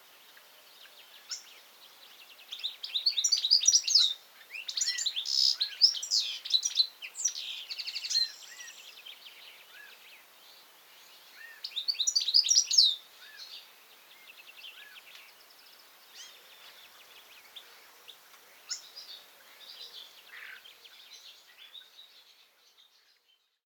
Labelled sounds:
European Goldfinch (Carduelis carduelis)